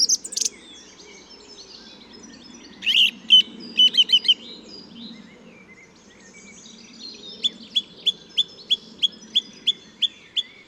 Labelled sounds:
Song Thrush (Turdus philomelos)
- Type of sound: song